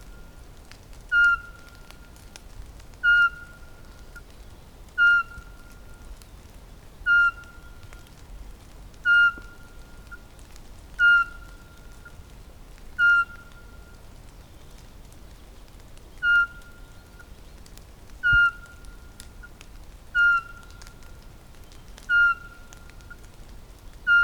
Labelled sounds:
Eurasian Pygmy Owl (Glaucidium passerinum)
- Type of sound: song